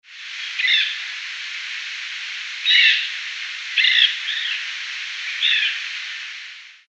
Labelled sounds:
Nanday Parakeet (Aratinga nenday)
- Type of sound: call
- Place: PN Pilcomayo-Laguna Blanca, Formosa, Argentina
- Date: 1992-06-02